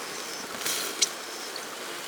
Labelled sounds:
Baikal Bush Warbler (Locustella davidi)
- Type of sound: flight call
- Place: Kabansk, Kabansky District, Buryatiya Republits, Russian Federation
- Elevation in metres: 460
- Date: 2019-06-21 05:00